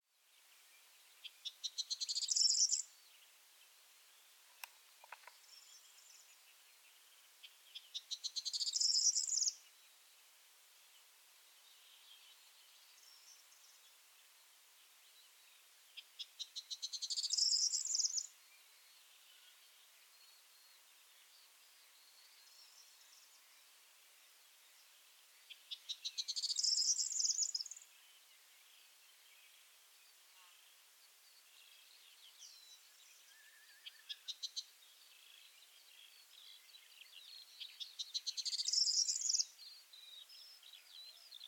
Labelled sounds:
Corn Bunting (Emberiza calandra)
- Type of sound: song
- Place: Gmina Szczytna (near Szczytna), Kłodzko County, Lower Silesian Voivodeship, Poland
- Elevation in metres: 550
- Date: 2022-07-07 07:00
- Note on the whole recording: meadow with bushes and trees sporadically